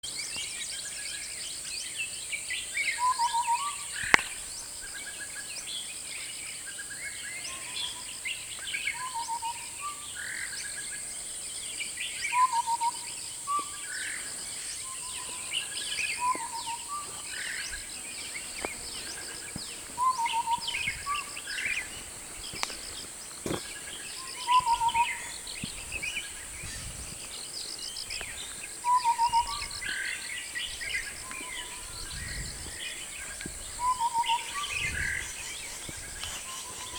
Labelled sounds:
White-browed Scimitar Babbler (Pomatorhinus schisticeps)
- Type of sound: call, song
- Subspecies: schisticeps
- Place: Tatkon, Yamethin, Naypyidaw Union Territory, Myanmar
- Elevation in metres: 440
- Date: 2015-10-27 08:00